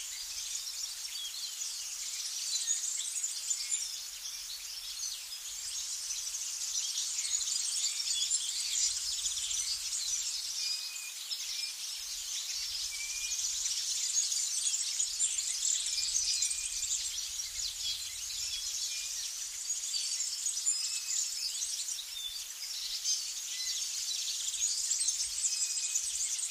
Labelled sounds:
European Serin (Serinus serinus)
- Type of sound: song